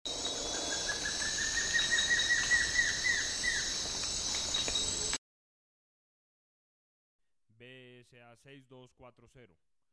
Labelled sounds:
Greyish Mourner (Rhytipterna simplex)
- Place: PNN Chiribiquete, cunaré- Amú, Colombia
- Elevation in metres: 350
- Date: 2001-01-02